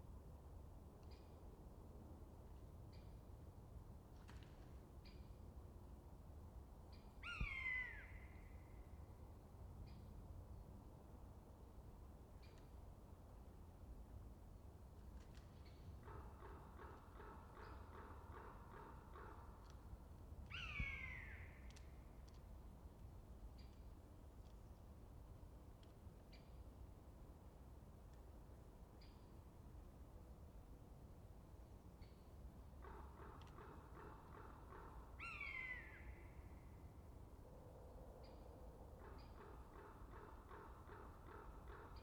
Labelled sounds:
Northern Raven (Corvus corax)
- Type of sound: call